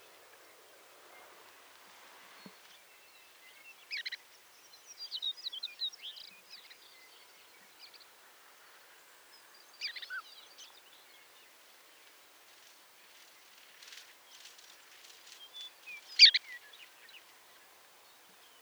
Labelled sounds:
Chestnut-collared Longspur (Calcarius ornatus)
- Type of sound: call